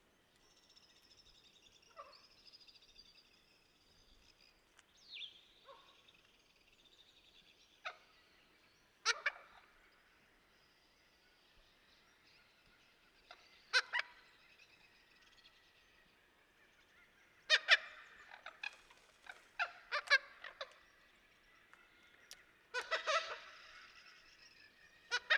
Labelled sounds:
Maroon-fronted Parrot (Rhynchopsitta terrisi)
- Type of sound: call